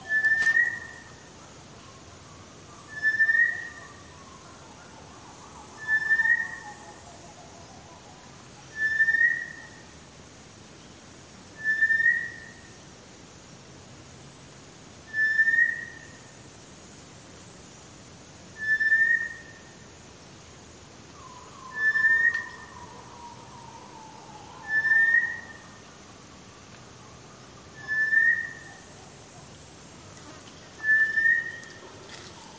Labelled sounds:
Cinereous Tinamou (Crypturellus cinereus)
- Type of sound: song
- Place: Parque Zoobotânico da Universidade Federal do Acre, Brazil
- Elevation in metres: 160
- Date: 2018-05-27 09:25